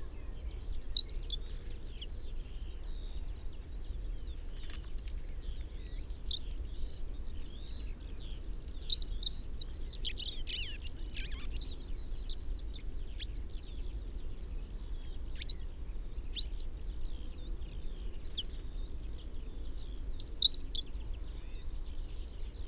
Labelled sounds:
Western Yellow Wagtail (Motacilla flava)